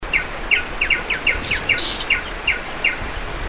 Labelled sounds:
Pin-striped Tit-Babbler (Mixornis gularis)
- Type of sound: call
- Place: Samdrup Jongkhar, Samdrup Jongkhar, Bhutan
- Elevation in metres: 190
- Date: 2019-04-01 07:00